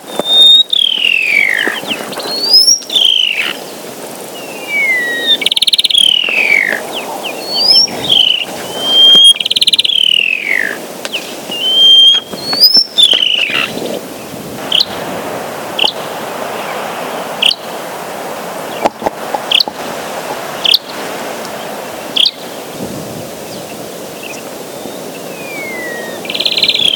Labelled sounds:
African Rock Pipit (Anthus crenatus)
- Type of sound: alarm call, song
- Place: Bantoeshoek, Middelburg, Eastern Cape, South Africa
- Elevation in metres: 1400
- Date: 2017-01-23 09:00
- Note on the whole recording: Two birds calling simultaneously (songs differ) and also giving alarm calls. Respond to playbacks and both birds perched on low rock and calling. Recording about 6 minutes (and other sound clips obtained) and end with song again